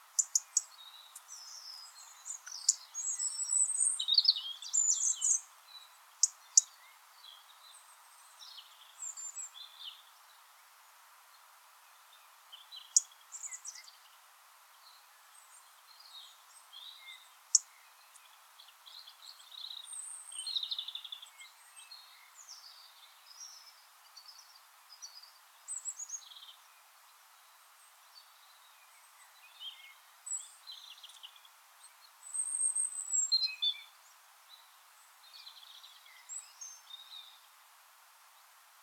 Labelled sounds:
European Robin (Erithacus rubecula)
- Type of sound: song